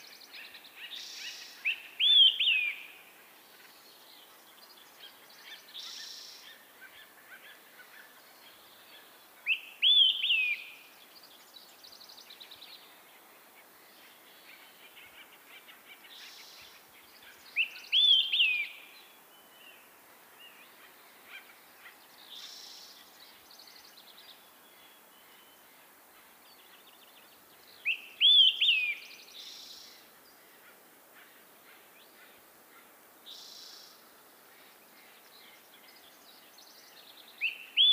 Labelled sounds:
Olive-sided Flycatcher (Contopus cooperi)
- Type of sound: song